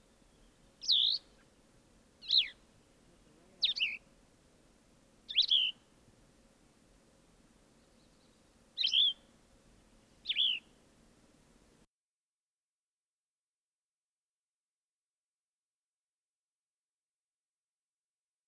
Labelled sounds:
Cassin's Vireo (Vireo cassinii)
- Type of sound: song